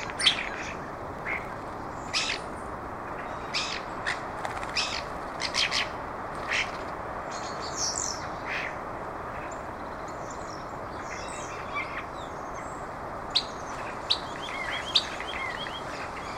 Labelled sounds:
Common Starling (Sturnus vulgaris)
- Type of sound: song